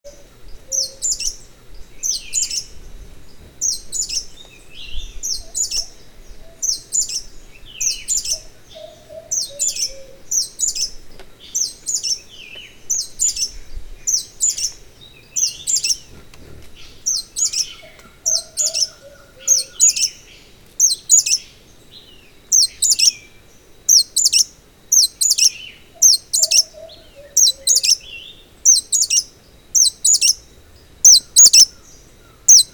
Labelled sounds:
Scale-throated Hermit (Phaethornis eurynome)
- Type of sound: call, song
- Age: adult
- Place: RPPN Serra Bonita, Camacan-BA, Bahia, Brazil
- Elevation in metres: 800
- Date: 2020-08-02 06:30